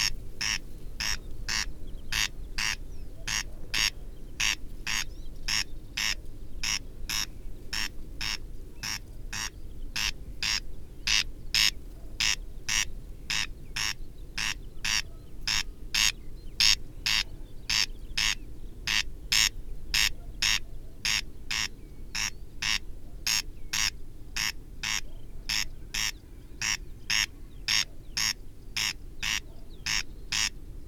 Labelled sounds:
Corn Crake (Crex crex)
- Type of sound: song